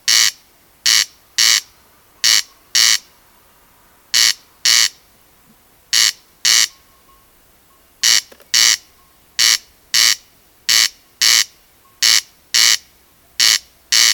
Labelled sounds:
Corn Crake (Crex crex)
- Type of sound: song